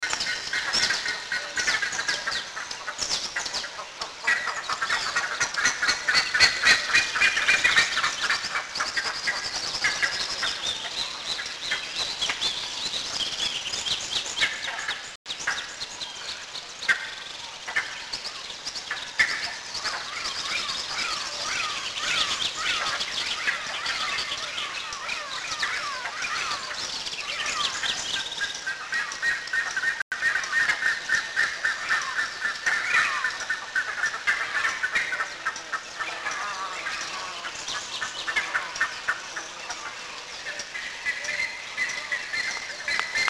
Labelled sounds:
Buff-necked Ibis (Theristicus caudatus)
- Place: Hato El Cedral, Edo. Apure, Venezuela
- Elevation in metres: 100
- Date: 2011-03-13